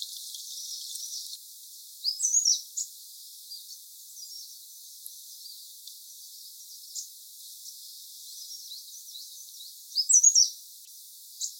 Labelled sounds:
Ashy-throated Warbler (Phylloscopus maculipennis)
- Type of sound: song